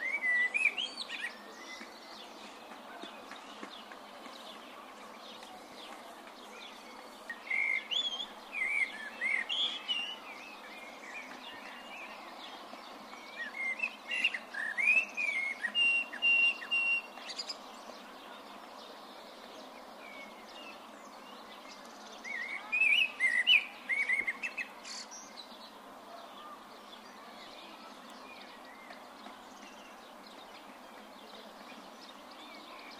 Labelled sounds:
Common Blackbird (Turdus merula)
- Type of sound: song